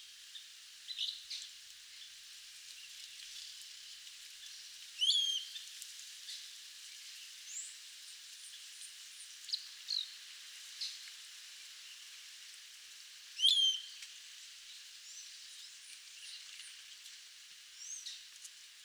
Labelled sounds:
Piratic Flycatcher (Legatus leucophaius)
- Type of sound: song